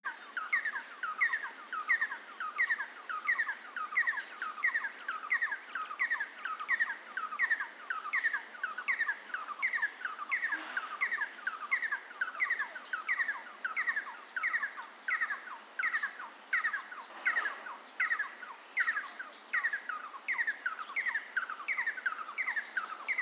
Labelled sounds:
Red-and-yellow Barbet (Trachyphonus erythrocephalus)
- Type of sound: duet, song
- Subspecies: erythrocephalus
- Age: adult
- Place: Kilalinda, Tsavo, Makueni County, Kenya
- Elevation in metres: 550
- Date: 2023-03-28 08:10
- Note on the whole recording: Birds calling from top of bush in dry commiphora and thorn bush. Recording amplified, background noise below 200 kHz removed, and high pass filter applied using Audacity